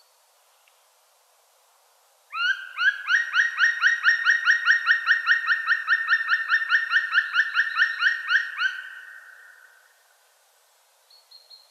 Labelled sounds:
Black Woodpecker (Dryocopus martius)
- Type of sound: call